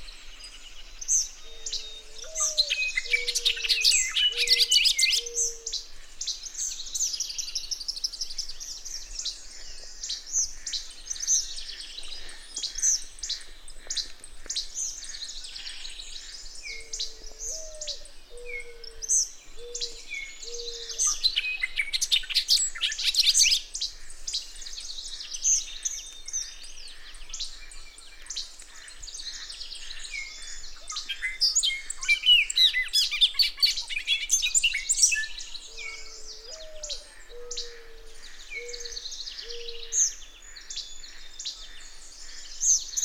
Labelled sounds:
Mourning Dove (Zenaida macroura)
- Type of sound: song